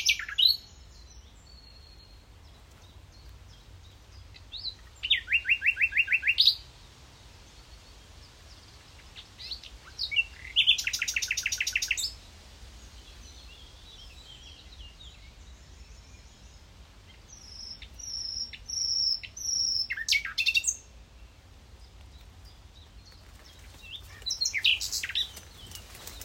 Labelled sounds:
Common Nightingale (Luscinia megarhynchos)
- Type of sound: song